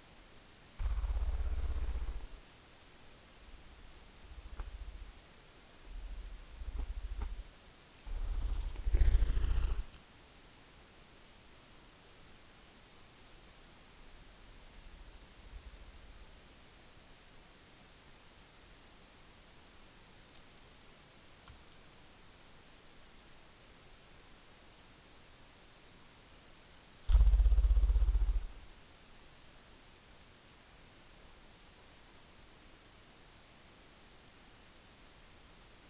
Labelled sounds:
Spruce Grouse (Canachites canadensis)
- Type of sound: wing flutter